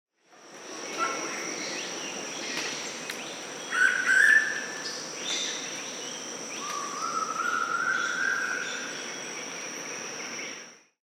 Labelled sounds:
Hooded Pitta (Pitta sordida)
- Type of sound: song
- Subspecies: novaeguineae
- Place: near Malagufuk, Klasow Valley, Sorong, Papua Barat, Indonesia
- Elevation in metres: 100
- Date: 2019-08-17 16:00